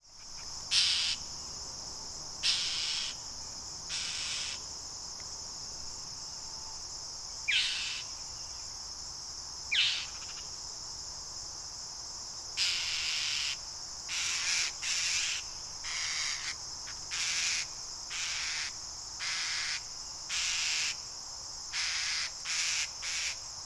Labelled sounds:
Northern Mockingbird (Mimus polyglottos)
- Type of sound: alarm call
- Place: Upper Moreland Township (near Bryn Athyn), Montgomery County, Pennsylvania, United States
- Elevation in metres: 80
- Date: 2023-08-23 08:51
- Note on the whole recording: mobbing a red-tailed hawk